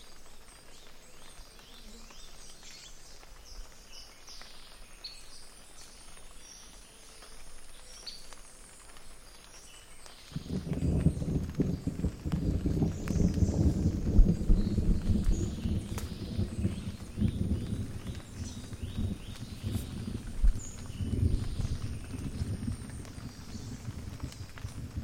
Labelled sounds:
Coiba Spinetail (Cranioleuca dissita)
- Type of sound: song